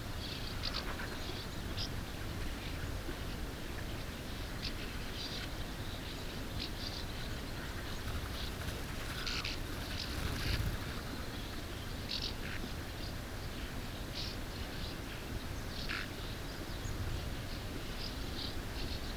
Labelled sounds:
Sand Martin (Riparia riparia)